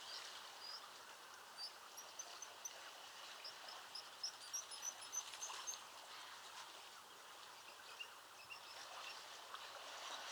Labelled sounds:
Black Guillemot (Cepphus grylle)